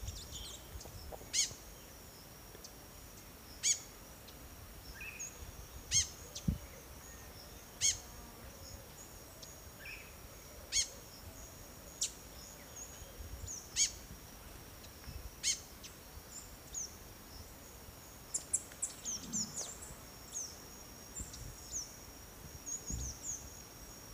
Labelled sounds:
Guira Tanager (Hemithraupis guira)
- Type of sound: call